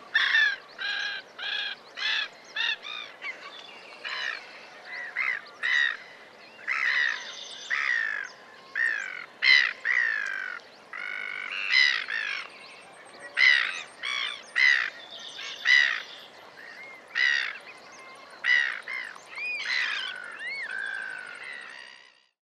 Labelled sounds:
Brown-hooded Gull (Chroicocephalus maculipennis)
- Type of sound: call